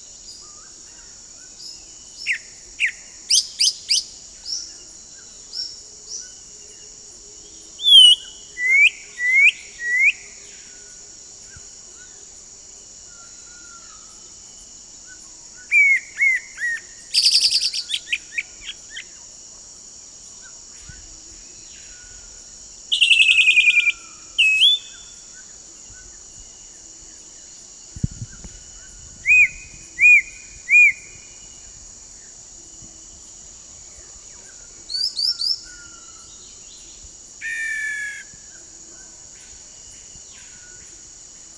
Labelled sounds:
Lawrence's Thrush (Turdus lawrencii)
- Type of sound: song